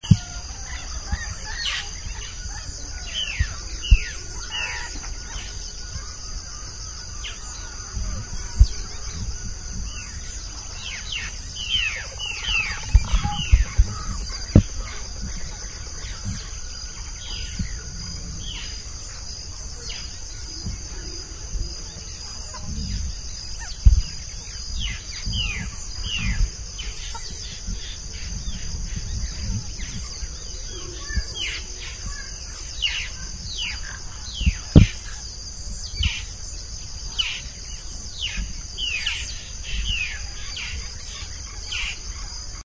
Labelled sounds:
Violaceous Jay (Cyanocorax violaceus)
- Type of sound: song
- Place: Puerto Lopez, Rio Humea (meta), Colombia
- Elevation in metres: 100
- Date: 2010-10-12 06:47